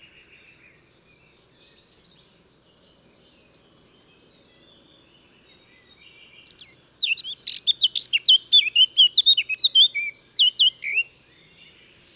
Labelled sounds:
Eurasian Blackcap (Sylvia atricapilla)
- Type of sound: song